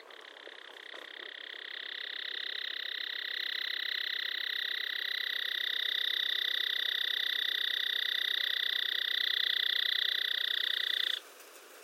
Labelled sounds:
Paramo Tapaculo (Scytalopus opacus)
- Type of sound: song
- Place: Nevado del Ruiz, Colombia
- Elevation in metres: 4100
- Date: 2016-12-31 09:30